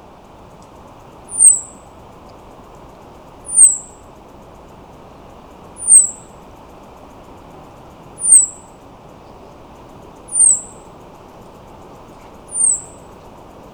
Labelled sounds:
Cirl Bunting (Emberiza cirlus)
- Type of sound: alarm call